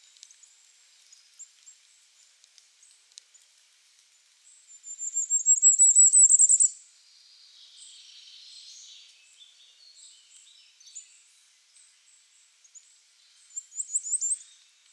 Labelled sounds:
Common Firecrest (Regulus ignicapilla)